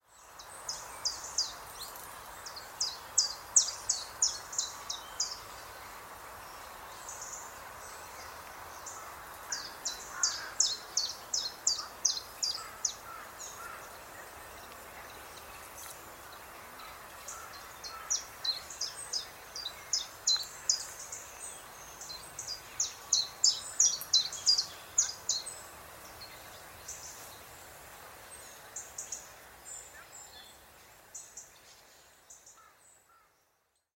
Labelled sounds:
Common Chiffchaff (Phylloscopus collybita)
- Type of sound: song
- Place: Dommeilplantsoen, near Genneper Parken, Eindhoven, Noord-Brabant, Netherlands
- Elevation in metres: 20
- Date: 2021-09-24 10:17